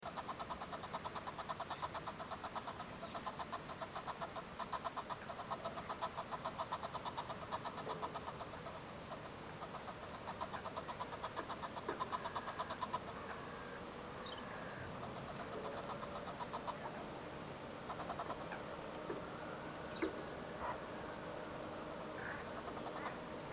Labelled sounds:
Egyptian Goose (Alopochen aegyptiaca)
- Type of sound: call
- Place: Walthamstow Reservoirs, London, United Kingdom
- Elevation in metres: 10
- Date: 2018-01-30 10:45
- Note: A pair of birds feeding beside a reservoir